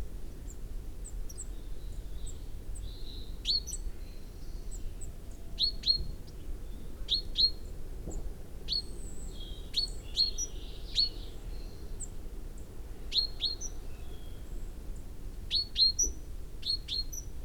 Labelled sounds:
Great Tit (Parus major)
- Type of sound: call